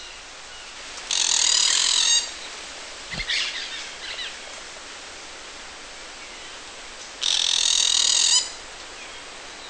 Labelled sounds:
Boat-billed Flycatcher (Megarynchus pitangua)
- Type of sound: call
- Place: Felipe Carillo, Quintana Roo, Mexico
- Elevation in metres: 0
- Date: 1998-11-18 09:00
- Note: ID certainty 100%. (Archiv. tape 70 side A track 48 seq. A)